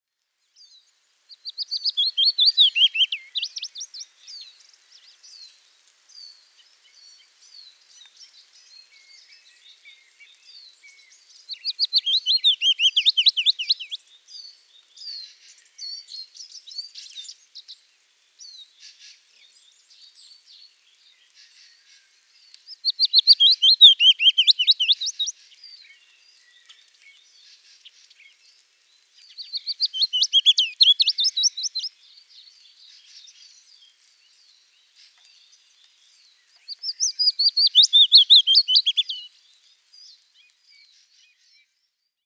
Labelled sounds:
Willow Warbler (Phylloscopus trochilus)
- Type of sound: song
- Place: Staupshaugen, Levanger, Nord-Trøndelag, Norway
- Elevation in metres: 20
- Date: 2015-05-14 08:00